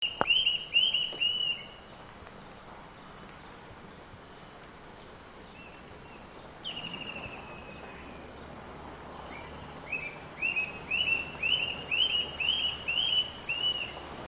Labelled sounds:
Bright-rumped Attila (Attila spadiceus)
- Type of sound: song
- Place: El 18, Valle del Cauca, Colombia
- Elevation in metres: 1900
- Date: 2010-02-02 11:10